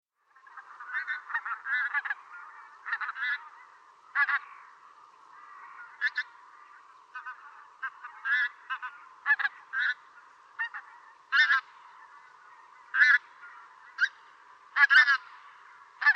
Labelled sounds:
Pink-footed Goose (Anser brachyrhynchus)
- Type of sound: call
- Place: Achterhaven Zeebrugge, West-Vlaanderen, Belgium
- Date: 2007-11-04 11:15
- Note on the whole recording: Large flock, part of massive arrival of about 6000 birds